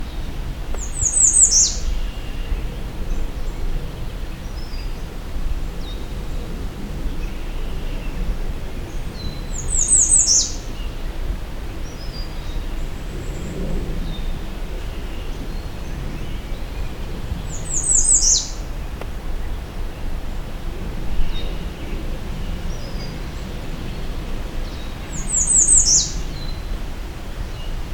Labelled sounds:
American Redstart (Setophaga ruticilla)
- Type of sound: Song
- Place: Michigan, St. Clair County, United States
- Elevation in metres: 250
- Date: 2008-06-17